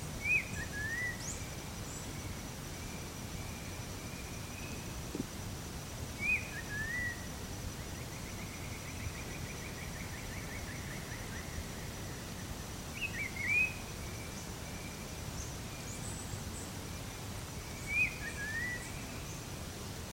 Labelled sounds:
Slate-colored Grosbeak (Saltator grossus)
- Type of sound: song